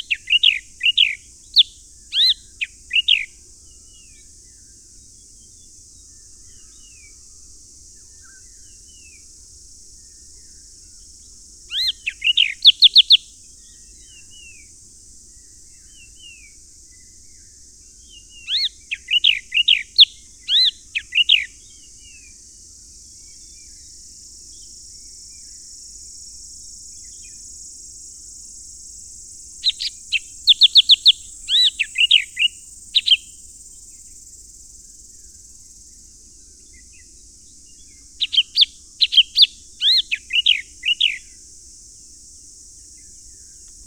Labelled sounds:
Golden-fronted Leafbird (Chloropsis aurifrons)
- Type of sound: call